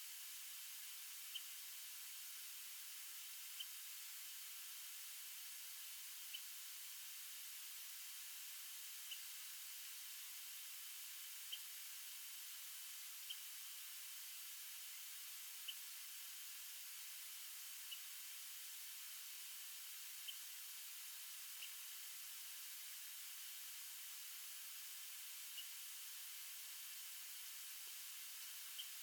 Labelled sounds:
Alder Flycatcher (Empidonax alnorum)
- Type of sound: call